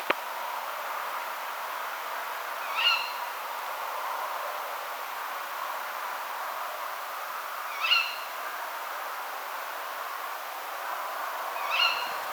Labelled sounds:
Tawny Owl (Strix aluco)
- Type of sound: call
- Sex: female
- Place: Rearsby, Leicestershire, England, United Kingdom
- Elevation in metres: 70
- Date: 2020-05-23 00:19
- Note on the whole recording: Comments: Male can be heard calling in the distance throughout. Recording modifications: HPF 1000 Hz, 12 dB; normalised peak amplitude to -1.0 dB. Modified using Audacity. Recorded using Olympus LS-P1. Habitat (inc. vegetation and level): Copse in a village. Bird most likely in the top of the canopy (as judged by hearing). Behaviour: N/A. Sex (with ID cues): N/A. Weather and other conditions: Clear and windy night. Comments on other birds: None